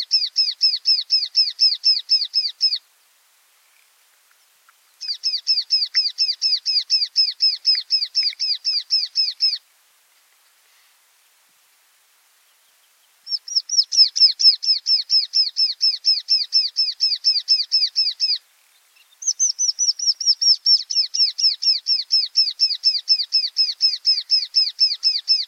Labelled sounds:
Rufous-eared Warbler (Malcorus pectoralis)
- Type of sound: song